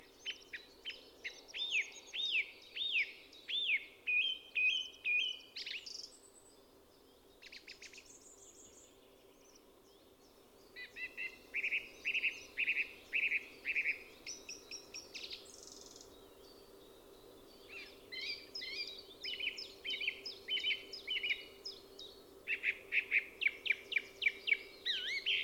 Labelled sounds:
Song Thrush (Turdus philomelos)
- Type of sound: song
- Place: Mons, Hainaut, Wallonie, Belgium
- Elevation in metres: 60
- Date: 2020-05-17 08:15